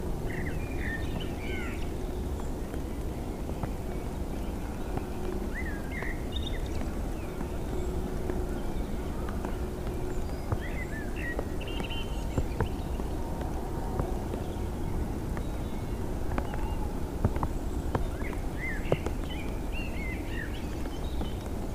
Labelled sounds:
Common Blackbird (Turdus merula)
- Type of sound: song
- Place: Linden, Cuijk, Noord-Brabant, Netherlands
- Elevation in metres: 10
- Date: 2021-04-29 05:33